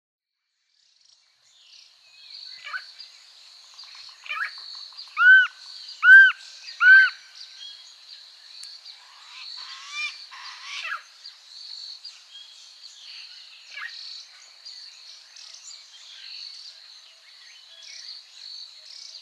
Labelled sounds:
Common Scimitarbill (Rhinopomastus cyanomelas)
- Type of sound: song
- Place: Pretoriuskop area, Kruger National Park, Mpumalanga, South Africa
- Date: 2013-02-14 06:00